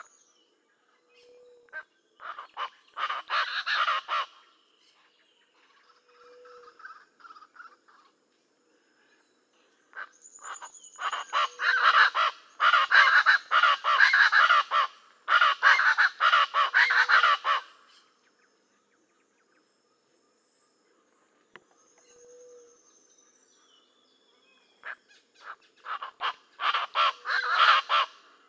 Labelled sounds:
Speckled Chachalaca (Ortalis guttata)